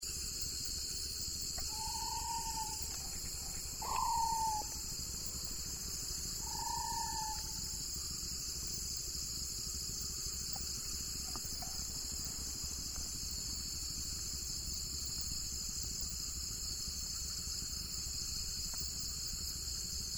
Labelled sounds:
Banggai Scops Owl (Otus mendeni)
- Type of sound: call
- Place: north-east of Kawalu, Peleng (site 2), Indonesia
- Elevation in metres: 50
- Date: 2011-06-25 19:28
- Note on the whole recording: One of a pair in roadside scrub with some taller trees. These seem to be a variation on the calls heard and perhaps made by a differnt bird (different sex) to those of XC95302, XC95306